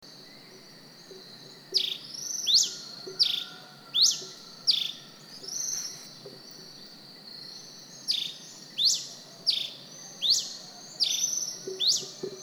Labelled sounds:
Grey Pileated Finch (Coryphospingus pileatus)
- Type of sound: song
- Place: Porto Seguro, Bahia, Brazil
- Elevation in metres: 80
- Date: 2014-09-19 05:30
- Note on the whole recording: FCF01308 - Fonoteca Casa da Floresta